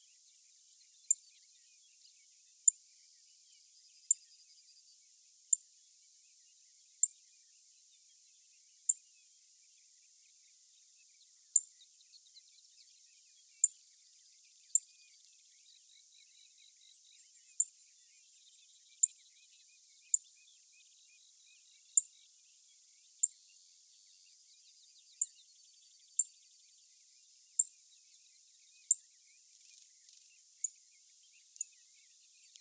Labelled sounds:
Sagebrush Sparrow (Artemisiospiza nevadensis)
- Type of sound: call